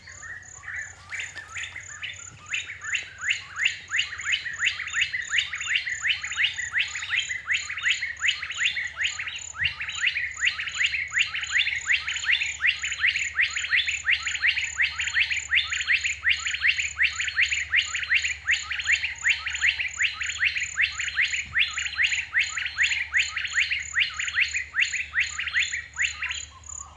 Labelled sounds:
Stone Partridge (Ptilopachus petrosus)
- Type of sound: song
- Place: Pirang, Kombo East, Brikama, Gambia
- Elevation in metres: 0
- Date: 2023-02-11 10:00
- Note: 2 birds calling after playback used by the guide and mimicry of the call